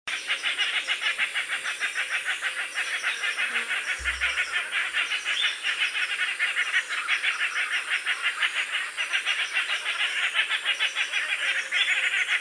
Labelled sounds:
Swamp Palm Bulbul (Thescelocichla leucopleura)
- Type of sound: communal calling
- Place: feeder road to Sushen Forest, Ghana
- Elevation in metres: 135
- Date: 2016-01-15 08:56